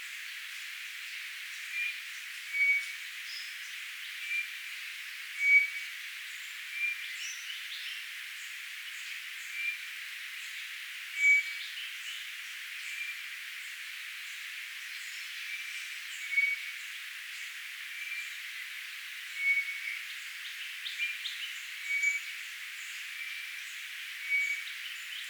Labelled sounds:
Dark Batis (Batis crypta)
- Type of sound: call